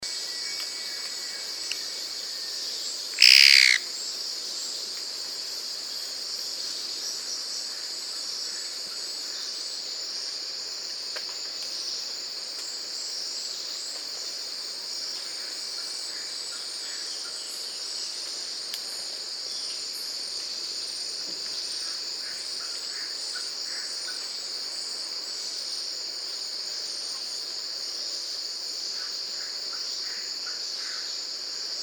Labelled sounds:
Double-banded Pygmy Tyrant (Lophotriccus vitiosus)
- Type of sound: song
- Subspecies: congener
- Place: Rio Javarí, AM. Reserva Natural Palmarí, Brazil
- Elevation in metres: 80
- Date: 2003-09-21 11:35